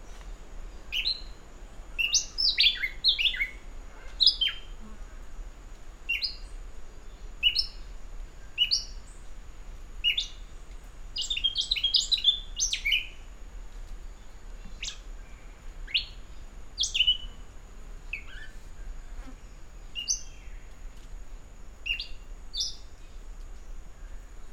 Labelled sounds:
Riverside Wren (Cantorchilus semibadius)
- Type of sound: song